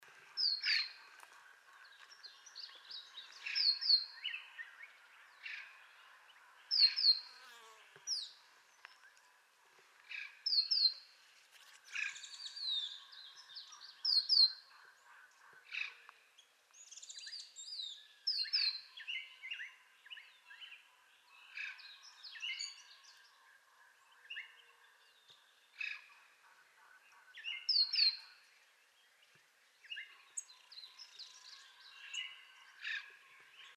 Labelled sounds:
West Mexican Euphonia (Euphonia godmani)
- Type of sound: call
- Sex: male
- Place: Minas Nuevas, Álamos, Sonora, Mexico
- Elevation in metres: 400
- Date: 2018-05-15 05:35
- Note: male calling from an exposed perch high in a leafless tree; Arroyo Aguamarina